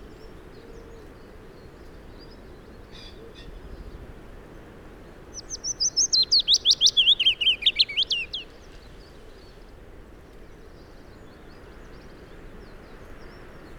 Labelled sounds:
Willow Warbler (Phylloscopus trochilus)
- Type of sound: song